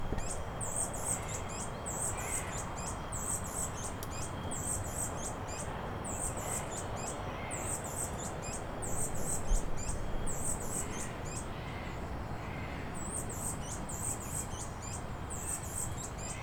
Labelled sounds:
Cinnamon-throated Hermit (Phaethornis nattereri)
- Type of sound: song
- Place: Tangará da Serra, Campo Novo do Parecis, Mato Grosso, Brazil
- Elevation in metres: 300
- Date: 2015-10-04 08:30
- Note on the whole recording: Bird perched inside a bush in open savannah area. Trasition area between Cerrado and Amazon forest (Amazon forest enclave). South limit of Amazon forest. Considered an adult by plumage